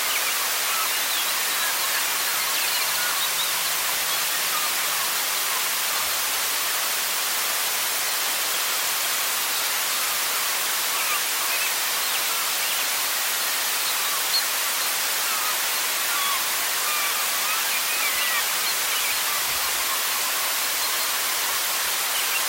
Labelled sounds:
American Herring Gull (Larus smithsonianus)
- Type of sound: call